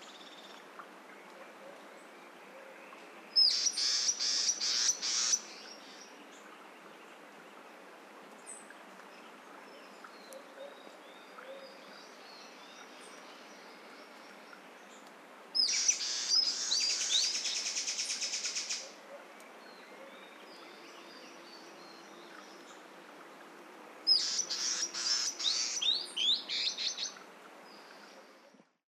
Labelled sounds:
Rufous-tailed Antbird (Drymophila genei)
- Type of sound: song